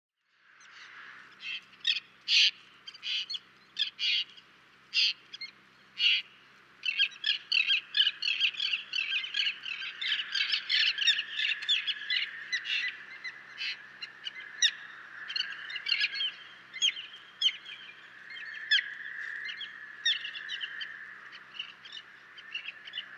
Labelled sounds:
Roseate Tern (Sterna dougallii)